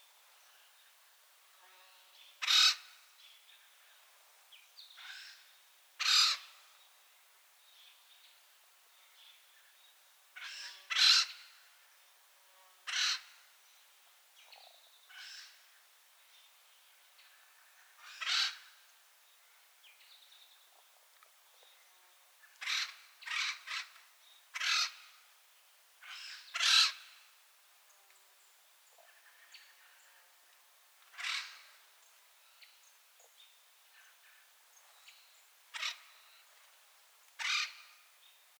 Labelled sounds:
Acorn Woodpecker (Melanerpes formicivorus)
- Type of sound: alarm call